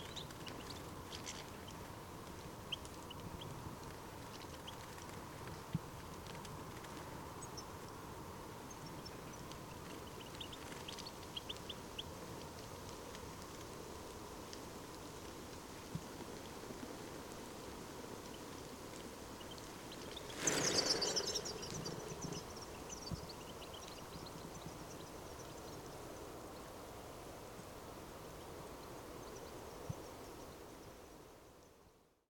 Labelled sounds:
European Goldfinch (Carduelis carduelis)
- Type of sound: call